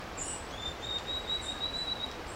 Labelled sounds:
Barred Becard (Pachyramphus versicolor)
- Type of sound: song
- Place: Gambita, Santander, Colombia
- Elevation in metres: 2400
- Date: 2019-02-09 09:50